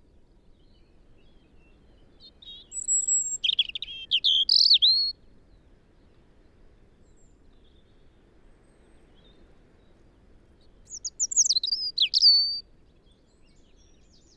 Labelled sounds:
European Robin (Erithacus rubecula)
- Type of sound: song